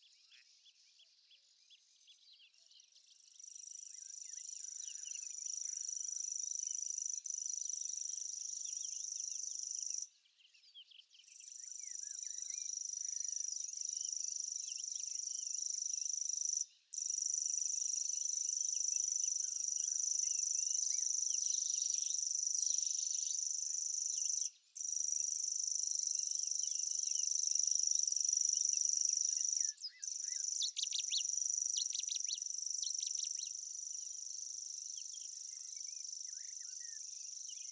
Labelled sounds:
Common Grasshopper Warbler (Locustella naevia)
- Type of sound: song